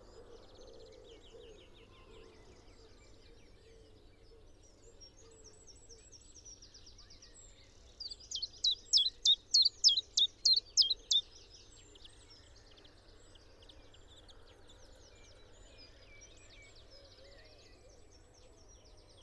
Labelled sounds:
Common Chiffchaff (Phylloscopus collybita)